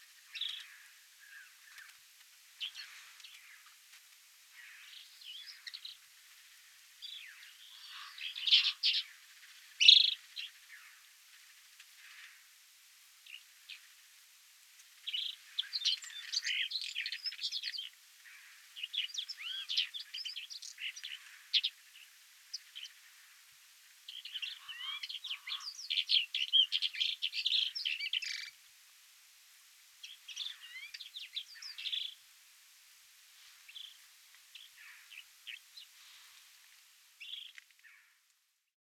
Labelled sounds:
Alpine Accentor (Prunella collaris)